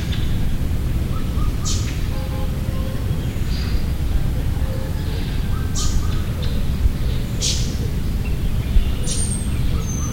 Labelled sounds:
Japanese Thrush (Turdus cardis)
- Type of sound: call